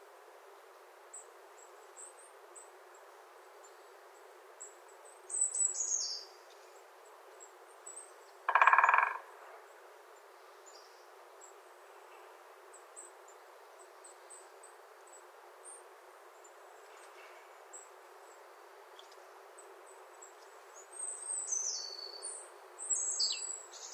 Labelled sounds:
Great Spotted Woodpecker (Dendrocopos major)
- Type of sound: drumming